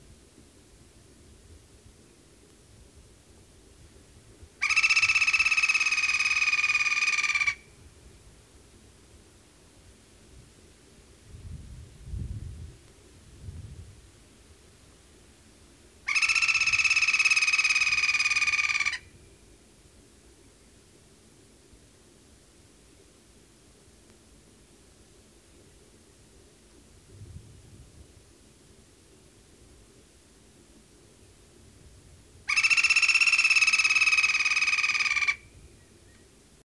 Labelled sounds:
Andean Flicker (Colaptes rupicola)